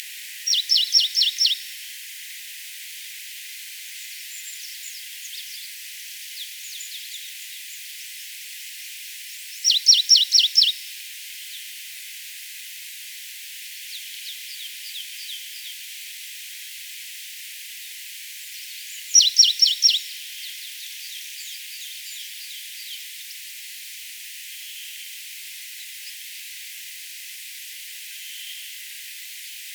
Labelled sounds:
Dusky Warbler (Phylloscopus fuscatus)
- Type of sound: song
- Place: Baikal Ringing Station, Tankhoy, Irkutsk, Russian Federation
- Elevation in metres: 440
- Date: 2018-06-09 07:01